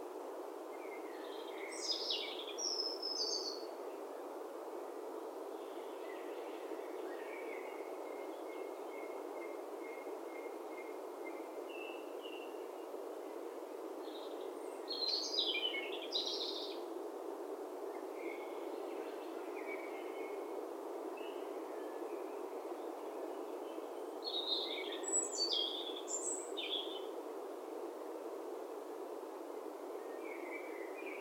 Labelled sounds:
European Robin (Erithacus rubecula)
- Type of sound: song